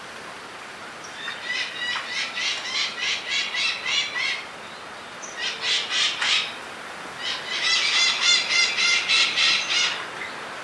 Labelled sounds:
White-eyed Parakeet (Psittacara leucophthalmus)
- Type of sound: alarm call
- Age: adult
- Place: Parque Estadual Altamiro de Moura Pacheco, Goianápolis, Goiás, Brazil
- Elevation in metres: 800
- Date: 2022-09-01 9:13